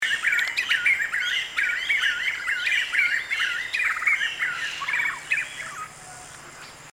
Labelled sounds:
Black-fronted Nunbird (Monasa nigrifrons)
- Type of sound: song
- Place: Finca San Jorge, Morelia/Caquetá, Colombia
- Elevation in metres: 240
- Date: 2019-08-21 10:30